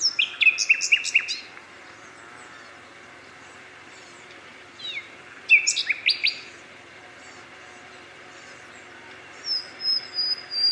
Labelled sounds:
Common Nightingale (Luscinia megarhynchos)
- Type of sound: song